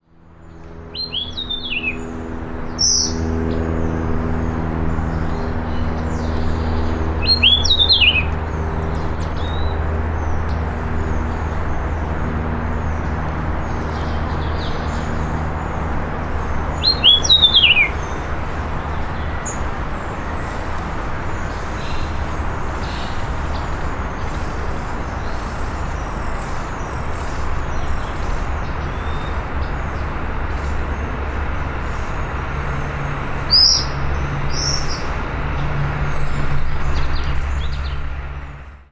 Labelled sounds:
Rufous-breasted Wren (Pheugopedius rutilus)
- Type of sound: song
- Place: Metropolitan Park, Panama city, Panama
- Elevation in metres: 100
- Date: 2016-10-28 07:25